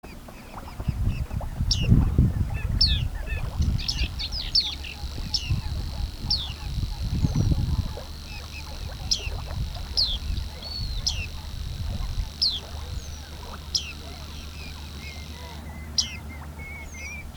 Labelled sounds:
Bearded Reedling (Panurus biarmicus)
- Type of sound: call
- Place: Priyutnenskiy rayon, Respublika Kalmykiya, Russian Federation
- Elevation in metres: 10
- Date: 2017-04-13 06:00